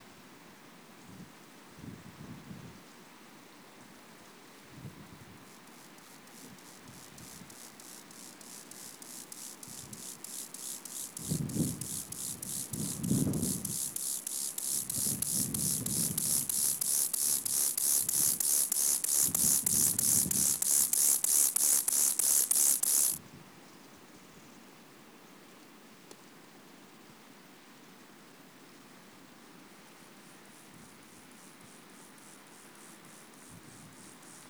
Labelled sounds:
Eisentraut's Bow-winged Grasshopper (Chorthippus eisentrauti)
- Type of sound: calling song
- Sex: male
- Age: adult
- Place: Lombardia, Val Corta südl. Tartano, Italy
- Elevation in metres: 1200
- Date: 1991-09-01
- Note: Filename: 0468.wav; light: sunshine; tape: UX-Pro90; tape no.: SO5/91:646-680